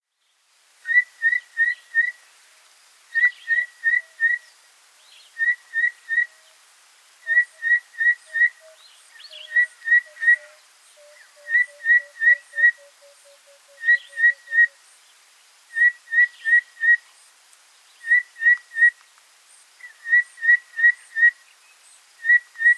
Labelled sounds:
Cape Batis (Batis capensis)
- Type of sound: song
- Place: Near Langholm, Bathurst district, Eastern Cape, South Africa
- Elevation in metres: 170
- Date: 2022-02-22 09:51